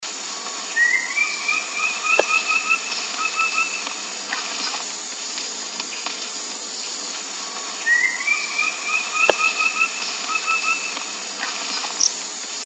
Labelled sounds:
Lesser Bird-of-paradise (Paradisaea minor)
- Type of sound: song
- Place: Wewak, East Sepik Province, Papua New Guinea
- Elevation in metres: 380
- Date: 1990-07-30 07:00